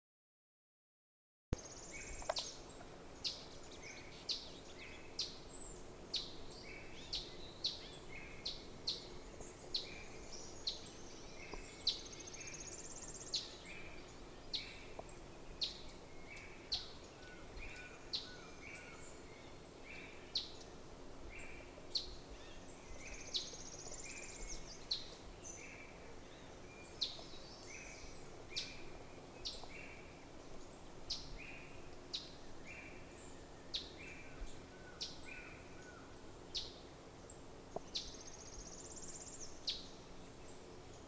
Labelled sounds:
Ruby-crowned Tanager (Tachyphonus coronatus)
- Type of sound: call
- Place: Monte Alegre, Telêmaco Borba, Paraná, Brazil
- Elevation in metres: 850
- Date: 2013-07-13 07:00